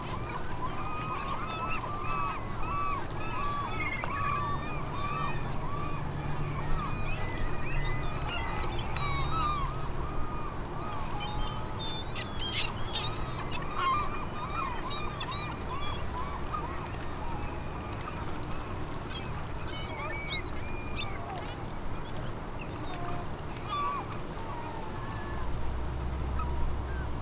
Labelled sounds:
Glaucous-winged Gull (Larus glaucescens)
- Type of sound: call